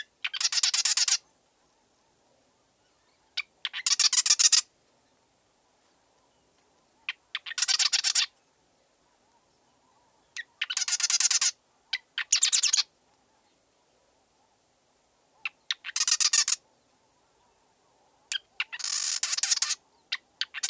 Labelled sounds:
Marsh Wren (Cistothorus palustris)
- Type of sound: song